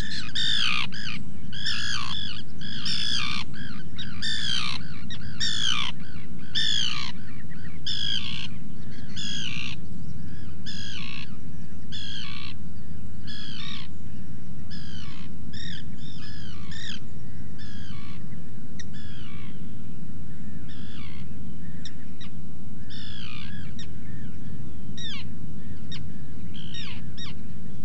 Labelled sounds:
Common Tern (Sterna hirundo)
- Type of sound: flight call